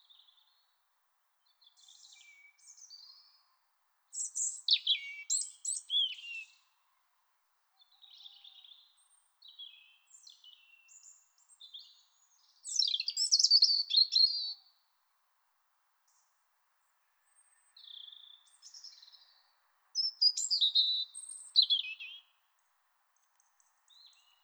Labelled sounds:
European Robin (Erithacus rubecula)
- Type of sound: song